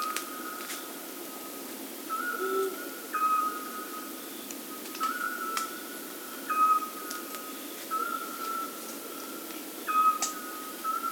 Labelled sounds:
Eurasian Scops Owl (Otus scops)
- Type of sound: song